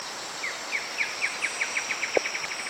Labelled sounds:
Spot-tailed Antwren (Herpsilochmus sticturus)
- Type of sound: song
- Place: Kourou, piste de la Montagne Plomb, French Guiana
- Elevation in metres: 10
- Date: 2017-03-12 11:00